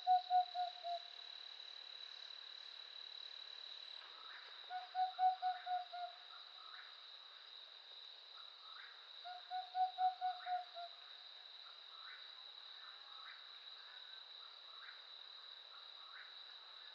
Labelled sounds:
Whiskered Screech Owl (Megascops trichopsis)
- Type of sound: song